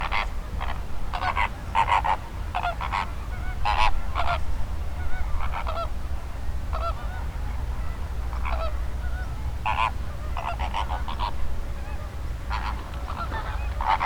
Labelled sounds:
Greater Flamingo (Phoenicopterus roseus)
- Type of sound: call
- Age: adult
- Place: Sapal da Aldeia Nova, Vila Real de Santo António, Faro, Portugal
- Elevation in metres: 0
- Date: 2020-02-12 07:30